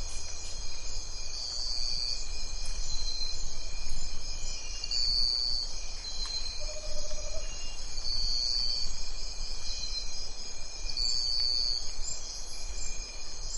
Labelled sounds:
Tropical Screech Owl (Megascops choliba)
- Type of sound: song